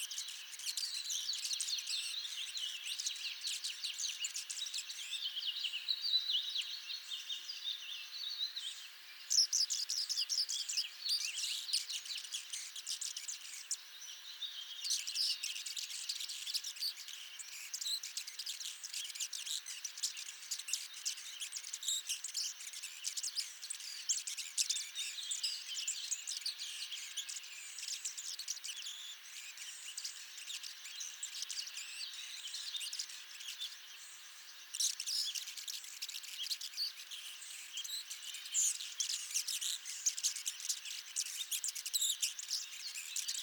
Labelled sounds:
Sparkling-tailed Woodstar (Tilmatura dupontii)
- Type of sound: subsong